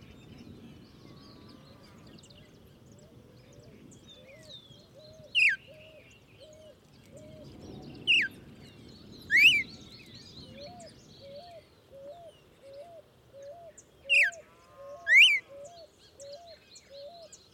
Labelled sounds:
Red-crested Cardinal (Paroaria coronata)
- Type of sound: song